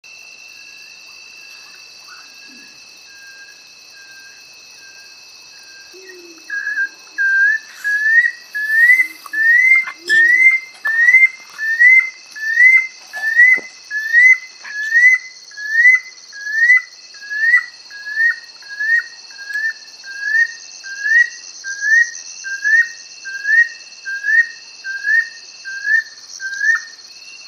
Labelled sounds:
Uniform Crake (Amaurolimnas concolor)
- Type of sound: song
- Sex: female, male
- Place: Silvânia, Goiás, Brazil
- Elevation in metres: 950
- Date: 2018-06-26 18:10